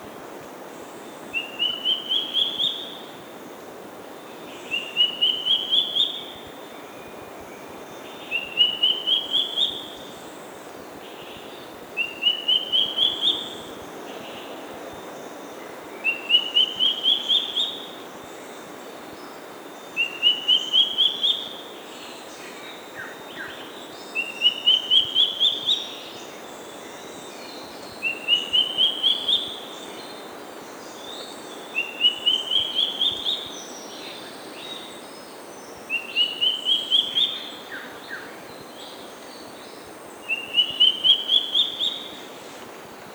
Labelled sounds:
Square-tailed Drongo-Cuckoo (Surniculus lugubris)
- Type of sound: song
- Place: Puerto Princesa City (near Puerto Princesa), Palawan, MIMAROPA, Philippines
- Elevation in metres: 50
- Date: 1985-04-03 08:00